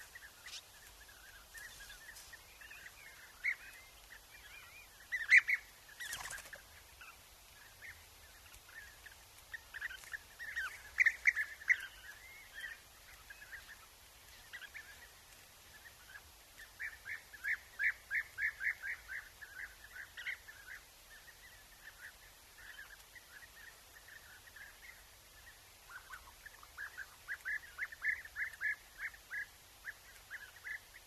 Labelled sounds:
European Bee-eater (Merops apiaster)